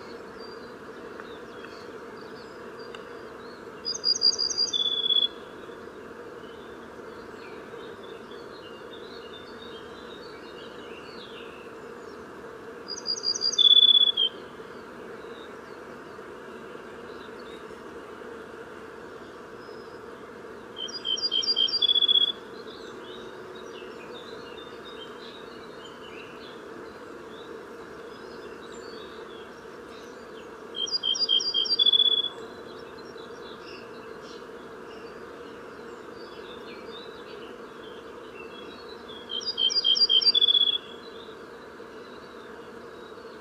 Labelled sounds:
Ortolan Bunting (Emberiza hortulana)
- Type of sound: song